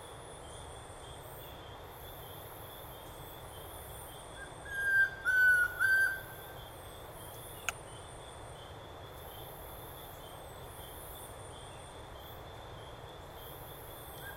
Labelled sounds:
Chestnut-crowned Antpitta (Grallaria ruficapilla)
- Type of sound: song